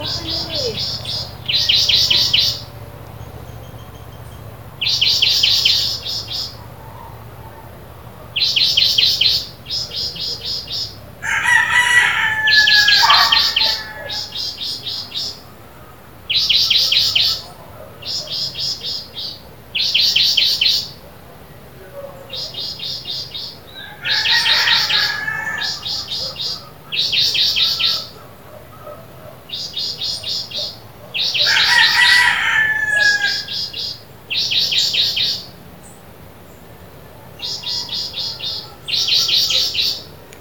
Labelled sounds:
San Andres Vireo (Vireo caribaeus)
- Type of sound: song
- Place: Big Pond, San Andres isla, Colombia
- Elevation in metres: 50
- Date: 2019-12-15 07:00